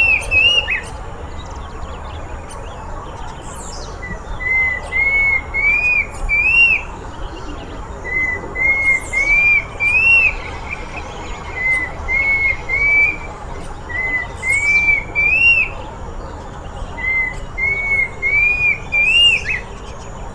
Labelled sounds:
Cinnamon Attila (Attila cinnamomeus)
- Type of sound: song